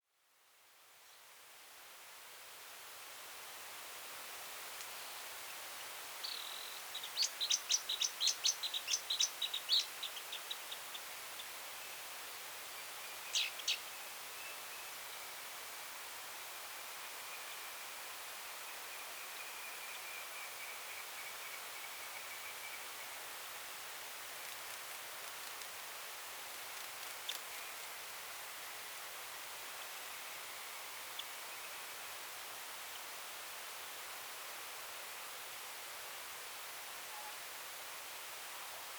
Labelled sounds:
Tufted Tit-Tyrant (Anairetes parulus)
- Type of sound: call, song
- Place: Desembocadura del rio Maipo, Chile
- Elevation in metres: 0
- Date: 2022-03-16 09:00